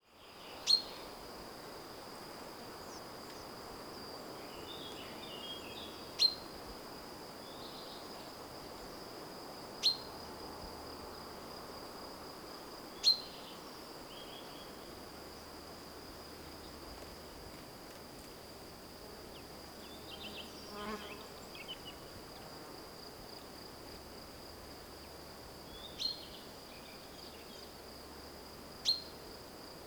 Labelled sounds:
Common Chaffinch (Fringilla coelebs)
- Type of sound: call
- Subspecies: coelebs
- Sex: female
- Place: Termes, Lozère, Languedoc-Roussillon Midi-Pyrénées, France
- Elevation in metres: 1100
- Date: 2016-06-26 17:25